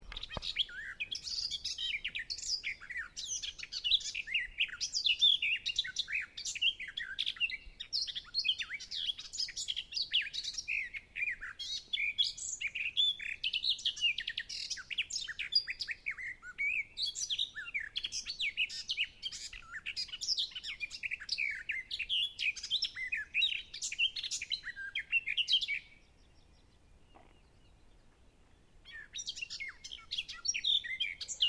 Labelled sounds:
Garden Warbler (Sylvia borin)
- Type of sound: song
- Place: Drahendorfer Spree, Germany
- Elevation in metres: 38
- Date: 2011-05-29
- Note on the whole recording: singing three long strophes sitting in the bank vegetation of the River Spree